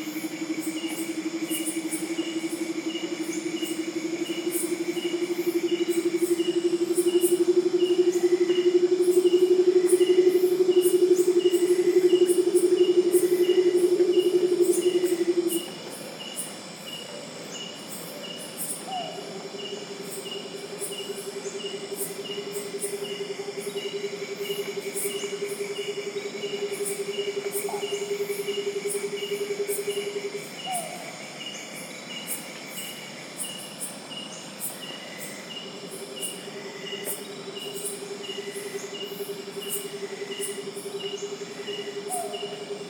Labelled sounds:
White-fronted Scops Owl (Otus sagittatus)
- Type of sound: song